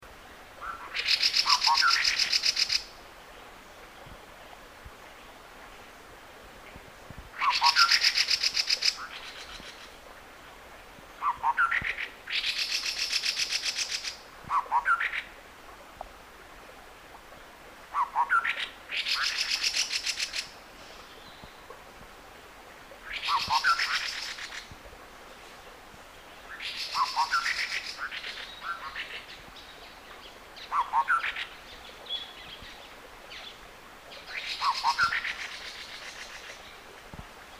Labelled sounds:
White-browed Scimitar Babbler (Pomatorhinus schisticeps)
- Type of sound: call
- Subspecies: mearsi
- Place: Yay Aye Forest Reserve, near Kalau, Myanmar
- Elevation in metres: 1530
- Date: 2011-01-20 16:30